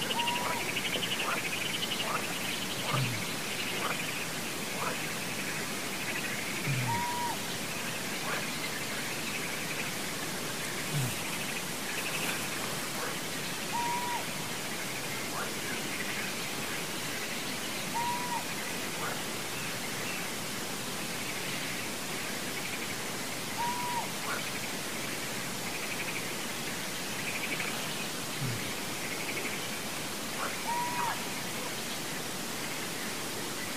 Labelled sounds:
Little Owl (Athene noctua)
- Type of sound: call